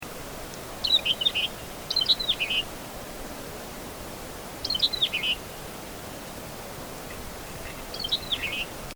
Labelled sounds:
Streaked Scrub Warbler (Scotocerca inquieta)
- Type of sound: song
- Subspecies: saharae
- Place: Todra Gorge, Morocco
- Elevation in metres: 1200
- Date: 2011-02-26